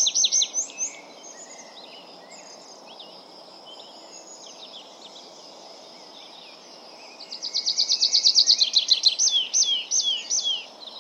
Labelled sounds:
Tree Pipit (Anthus trivialis)
- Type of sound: song